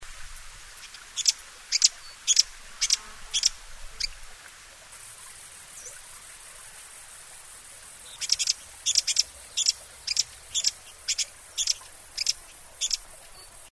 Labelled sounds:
Hyacinth Visorbearer (Augastes scutatus)
- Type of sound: song
- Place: Parque Nacional da Serra do Cipó, Minas Gerais State, Brazil
- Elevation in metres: 1010
- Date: 1998-12-25 10:12
- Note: original time gap between the two song phrases was 1m05s